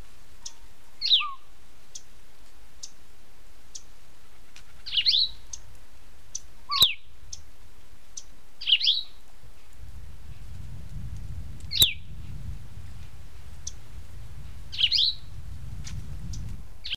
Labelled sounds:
Baja Pygmy Owl (Glaucidium hoskinsii)
- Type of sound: call